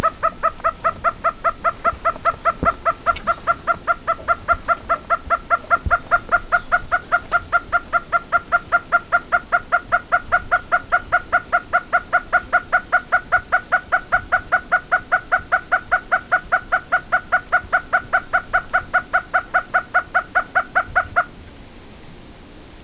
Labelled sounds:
Utcubamba Tapaculo (Scytalopus intermedius)
- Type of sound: call
- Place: Cresta San Lorenzo, Amazonas, Peru
- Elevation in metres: 3100
- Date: 2022-11-17 07:30